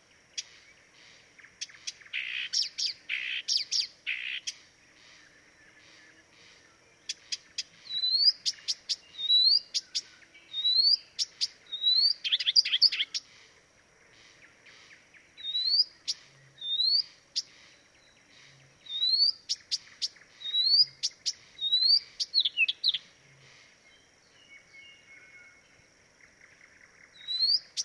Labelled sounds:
Blyth's Reed Warbler (Acrocephalus dumetorum)
- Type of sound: song